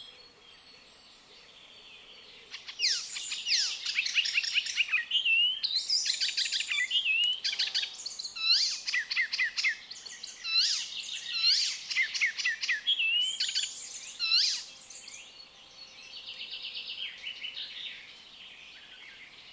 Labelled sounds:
Icterine Warbler (Hippolais icterina)
- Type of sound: song